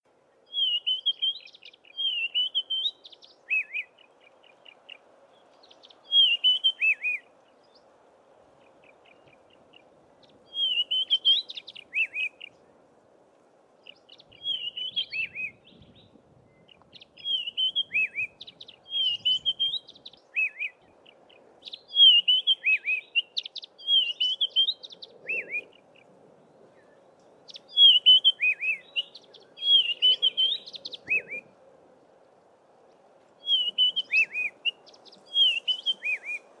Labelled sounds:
White-browed Scrub Robin (Cercotrichas leucophrys)
- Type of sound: song
- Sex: male
- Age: adult
- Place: Ndlambe Local Municipality (near Boesmansriviermond), Western District, Eastern Cape, South Africa
- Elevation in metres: 70
- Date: 2021-09-04 08:30
- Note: Scrub Robin seen singing from the top of a small tree in the early morning in early Springtime